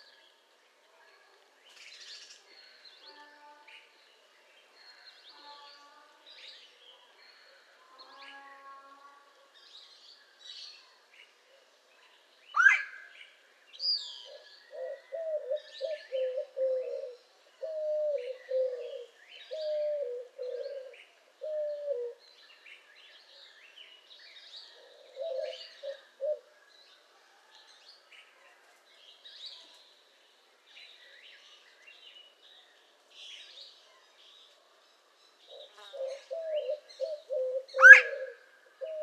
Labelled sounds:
Elegant Quail (Callipepla douglasii)